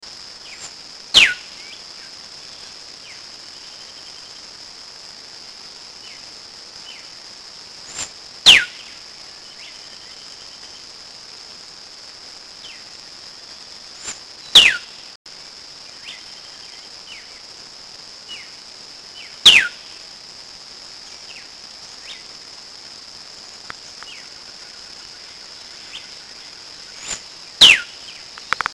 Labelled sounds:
Buff-breasted Wren (Cantorchilus leucotis)
- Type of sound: call
- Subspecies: venezuelanus
- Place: Orinoquia Lodge, Orinoco River Edo. Amazonas, Venezuela
- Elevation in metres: 150
- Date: 2012-07-19
- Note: bird calling close to the Orinoco River only 5 meters away from me